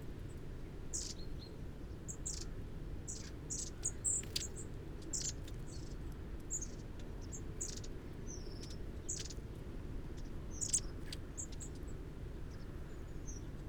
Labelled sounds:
Long-tailed Tit (Aegithalos caudatus)